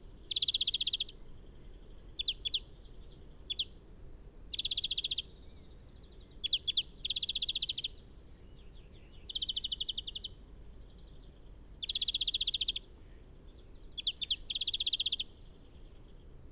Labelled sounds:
European Greenfinch (Chloris chloris)